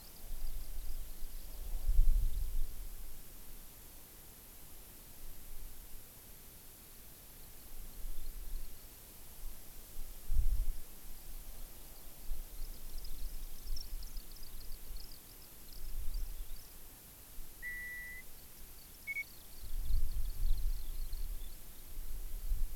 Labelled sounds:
Night Parrot (Pezoporus occidentalis)
- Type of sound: call